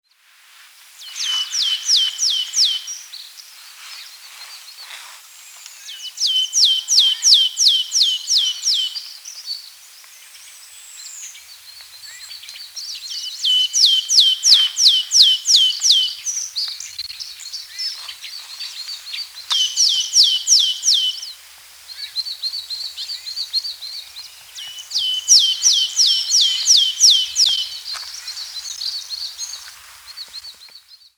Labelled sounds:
Willow Tit (Poecile montanus)
- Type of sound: song
- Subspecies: songarus
- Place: Bolshoi Almatinskiy, Kazakhstan
- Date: 2006-05-18